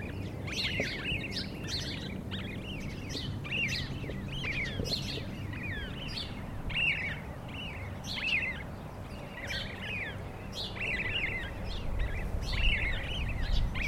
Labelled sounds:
Grey Hypocolius (Hypocolius ampelinus)
- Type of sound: call